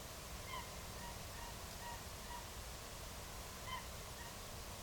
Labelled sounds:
Eurasian Coot (Fulica atra)
- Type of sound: nocturnal flight call
- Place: Arrondissement de Poitiers (near Liniers), Vienne, Nouvelle-Aquitaine, France
- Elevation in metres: 130
- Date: 2022-03-01 02:30